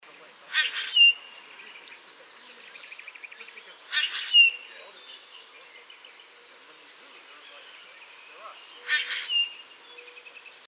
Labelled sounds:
Common Grackle (Quiscalus quiscula)
- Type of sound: song
- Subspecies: versicolor
- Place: Crow Valley Campground, Pawnee Grasslands, CO, United States
- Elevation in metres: 1500
- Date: 2014-06-04 08:40